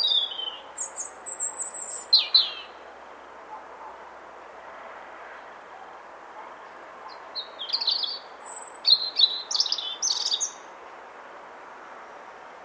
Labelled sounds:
European Robin (Erithacus rubecula)
- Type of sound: song